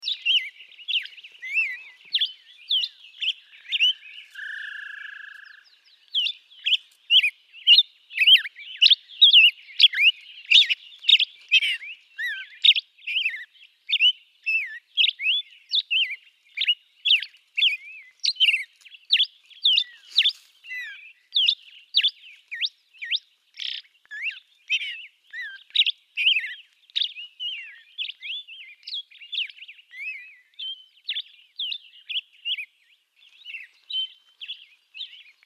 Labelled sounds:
Black-headed Grosbeak (Pheucticus melanocephalus)
- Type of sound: dawn song
- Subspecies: maculatus
- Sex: male
- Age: adult
- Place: Mike's Sky Rancho, Sierra San Pedro Martir, Baja California, Mexico
- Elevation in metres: 1200
- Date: 2021-05-18 05:26
- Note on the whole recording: (this as No 2, its neighbor as No 1, which is XC661853); interval shortened at 0:33; on chaparral slope above the riparian; no 1 is moderately audible at times on this recording; song at dawn; lovely trill after 0:04; same ranch dogs as with grosbeak no 1, chewing on sticks and driving me crazy panting . . .; not seen